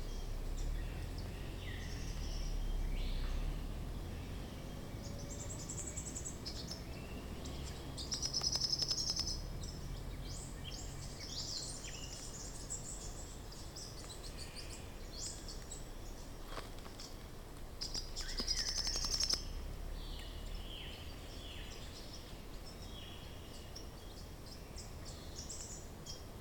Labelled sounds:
Atherton Scrubwren (Sericornis keri)
- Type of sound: call